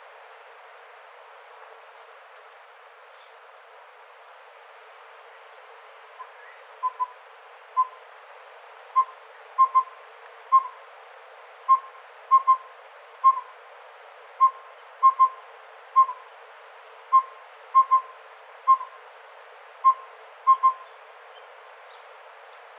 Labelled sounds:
Collared Owlet (Taenioptynx brodiei)
- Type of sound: song